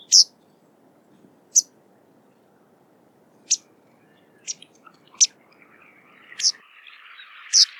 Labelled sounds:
Japanese Wagtail (Motacilla grandis)
- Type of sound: flight call
- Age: adult
- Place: Sakai, Osaka, Japan
- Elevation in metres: 0
- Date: 2020-02-12 10:44